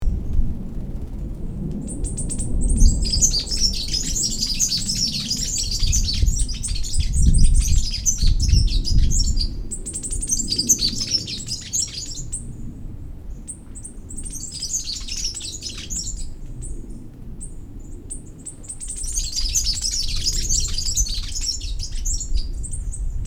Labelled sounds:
Yellow-thighed Brushfinch (Atlapetes tibialis)
- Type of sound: song
- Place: Poás Volcano National Park, Poás, Alajuela, Costa Rica
- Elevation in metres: 2500
- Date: 2014-08-03 07:00